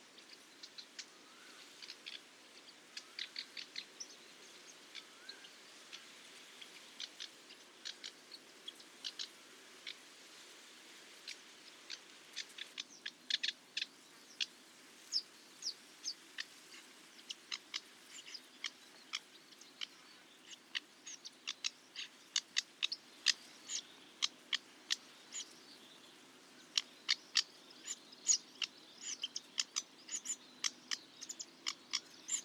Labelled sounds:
Black-browed Reed Warbler (Acrocephalus bistrigiceps)
- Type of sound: subsong